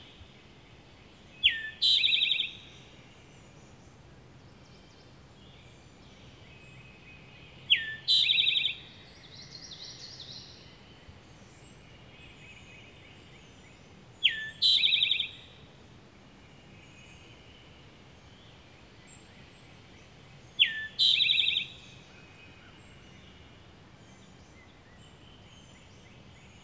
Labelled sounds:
Eastern Towhee (Pipilo erythrophthalmus)
- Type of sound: song
- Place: Wheeler National Wildlife Refuge, Morgan County, Alabama, United States
- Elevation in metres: 170
- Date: 2020-04-20 10:00